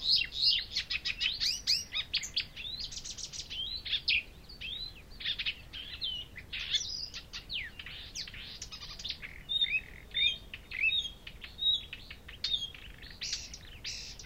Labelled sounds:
Marsh Warbler (Acrocephalus palustris)
- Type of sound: song